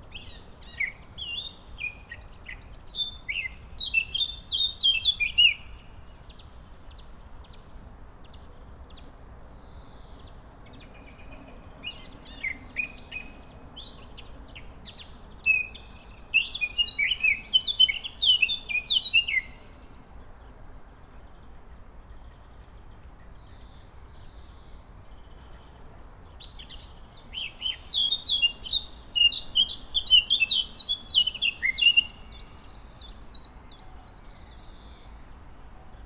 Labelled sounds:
Eurasian Blackcap (Sylvia atricapilla)
- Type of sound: song